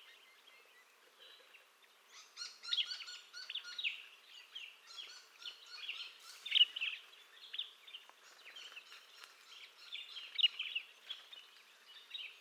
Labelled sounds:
Grey Silky-flycatcher (Ptiliogonys cinereus)
- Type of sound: call